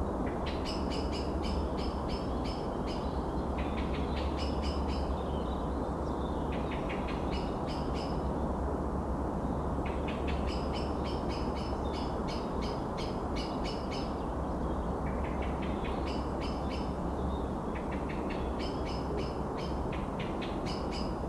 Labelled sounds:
Common Blackbird (Turdus merula)
- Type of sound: song